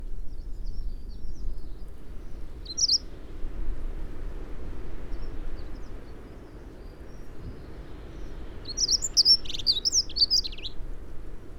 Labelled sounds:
Dunnock (Prunella modularis)
- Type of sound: call
- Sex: male
- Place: Ryedale (near West Lutton), North Yorkshire, England, United Kingdom
- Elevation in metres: 100
- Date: 2014-03-15 07:59
- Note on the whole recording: Dunnock call ... not filtered ... parabolic ... windy